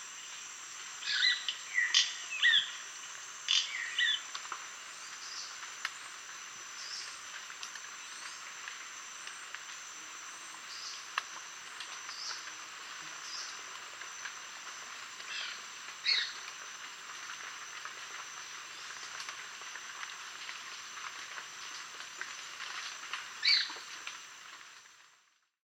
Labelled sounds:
White-bearded Manakin (Manacus manacus)
- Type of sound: call